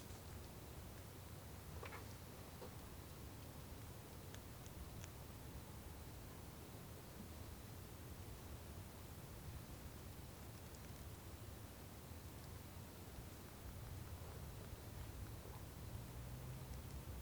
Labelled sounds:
Tawny Owl (Strix aluco)